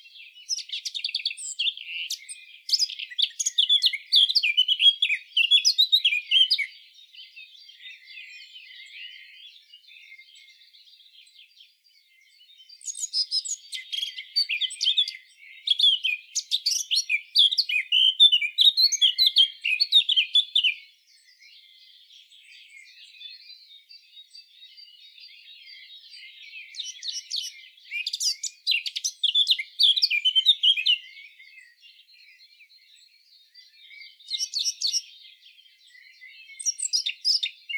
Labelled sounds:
Eurasian Blackcap (Sylvia atricapilla)
- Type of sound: song